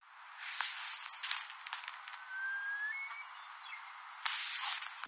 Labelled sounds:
Caucasian Snowcock (Tetraogallus caucasicus)
- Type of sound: song
- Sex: male
- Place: Kazbegi, Georgia
- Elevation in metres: 3000
- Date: 2022-08-19 11:00
- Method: in the hand